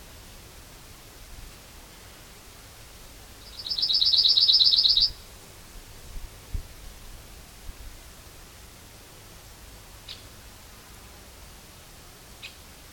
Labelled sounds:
Cirl Bunting (Emberiza cirlus)
- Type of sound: song